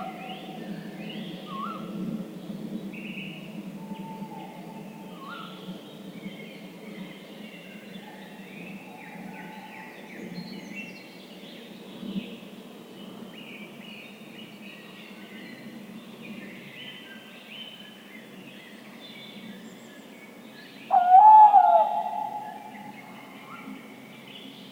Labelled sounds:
Tawny Owl (Strix aluco)